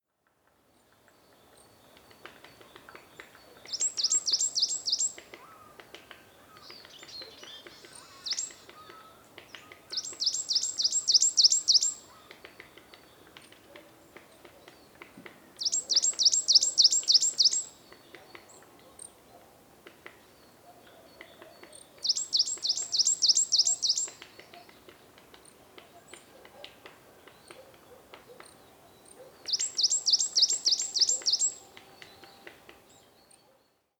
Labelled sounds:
Coal Tit (Periparus ater)
- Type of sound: song
- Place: Gmina Wyry (near Wyry), Powiat mikołowski, Śląskie, Poland
- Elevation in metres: 260
- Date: 2021-03-02 15:53